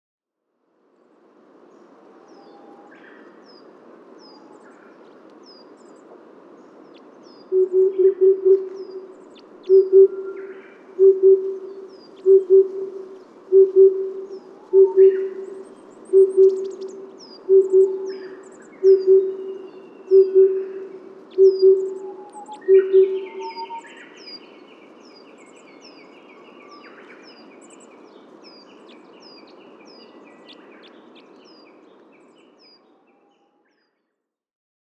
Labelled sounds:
Oriental Cuckoo (Cuculus optatus)
- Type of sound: song
- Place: Oketo Lake forest, Hokkaido, Japan
- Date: 2015-06-02 5:00